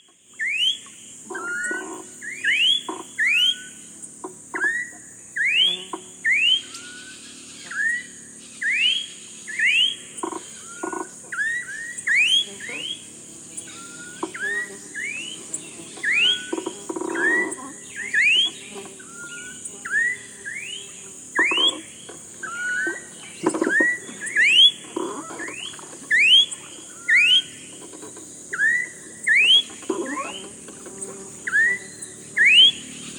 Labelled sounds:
Orange-backed Troupial (Icterus croconotus)
- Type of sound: call
- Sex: male
- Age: adult
- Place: San Lorenzo, Loreto, Peru
- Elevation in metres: 160
- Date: 2022-11-06 16:30
- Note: cut from XC763995